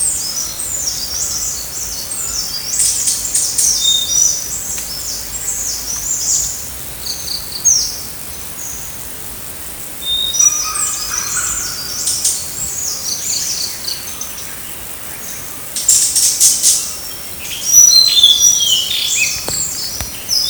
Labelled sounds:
Large-billed Leaf Warbler (Phylloscopus magnirostris)
- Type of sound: call